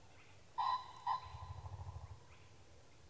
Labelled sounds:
Common Pheasant (Phasianus colchicus)
- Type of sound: song, wing beats
- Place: Gmina Jeziorzany (near Blizocin), Lubartów County, Lublin Voivodeship, Poland
- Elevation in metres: 130
- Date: 2022-04-24 04:00